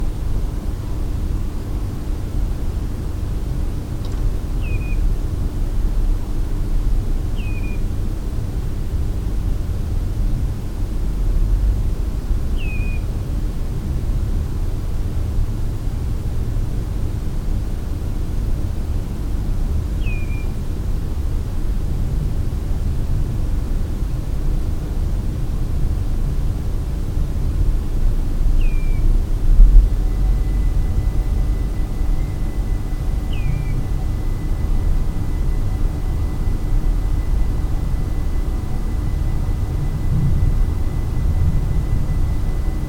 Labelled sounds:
Common Redshank (Tringa totanus)
- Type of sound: flight call, nocturnal flight call
- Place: Kortrijk, West-Vlaanderen, Vlaanderen, Belgium
- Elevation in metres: 20
- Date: 2019-09-10 23:00